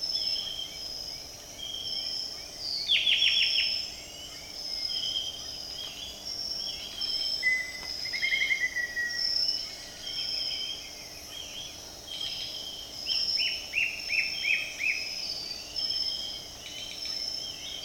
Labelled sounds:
Lawrence's Thrush (Turdus lawrencii)